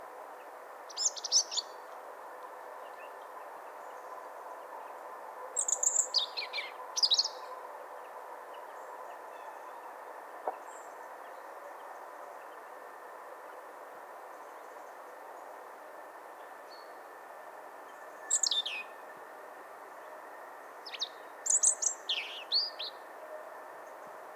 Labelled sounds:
European Robin (Erithacus rubecula)
- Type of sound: song
- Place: Cressier, Neuchâtel, Neuchâtel, Switzerland
- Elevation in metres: 420
- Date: 2021-10-18 11:00